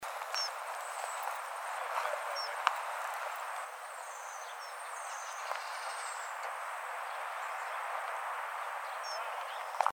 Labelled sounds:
Dunnock (Prunella modularis)
- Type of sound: call
- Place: Birdlings Flat, South Island, New Zealand
- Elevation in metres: 3
- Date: 2010-03-08 10:50
- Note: Natural calls near beach among group of houses